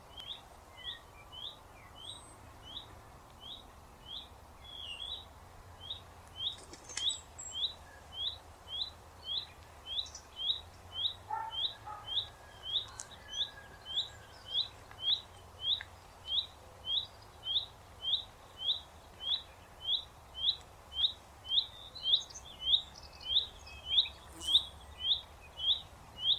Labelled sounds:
Common Redstart (Phoenicurus phoenicurus)